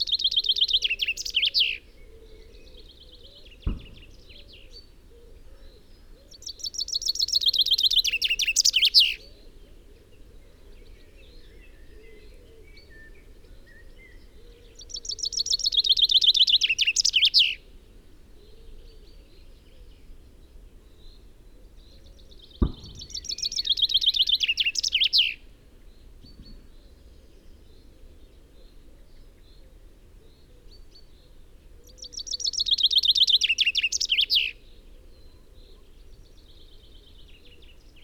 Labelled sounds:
Common Chaffinch (Fringilla coelebs)
- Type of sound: song